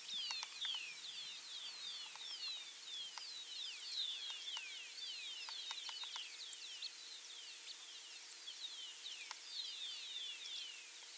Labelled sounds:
Peruvian Pipit (Anthus peruvianus)